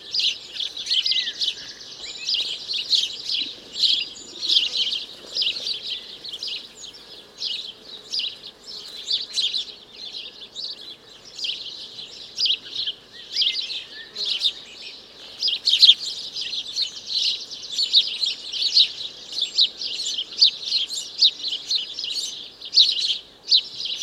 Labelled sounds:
House Sparrow (Passer domesticus)